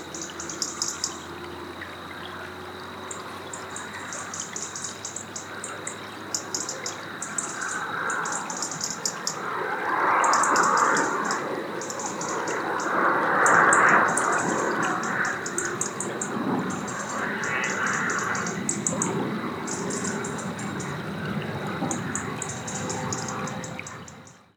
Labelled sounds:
European Robin (Erithacus rubecula)
- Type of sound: call